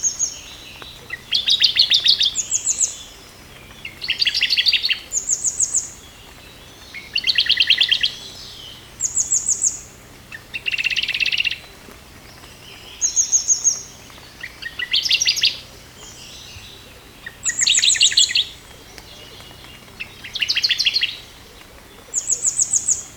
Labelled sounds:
Radde's Warbler (Phylloscopus schwarzi)